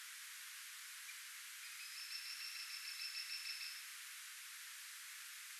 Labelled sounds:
Lesser Spotted Woodpecker (Dryobates minor)
- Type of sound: call
- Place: Stadtwald Augsburg, WEST OF LANGES GERÄUMT, Germany
- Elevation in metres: 500
- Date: 2015-08-13 08:30
- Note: in mixed forest -- sound wa trapped